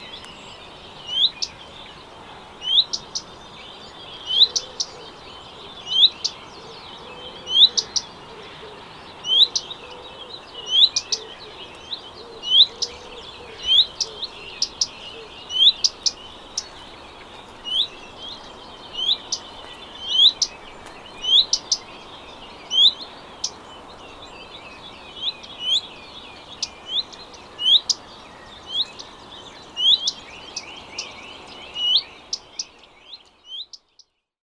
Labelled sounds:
Common Redstart (Phoenicurus phoenicurus)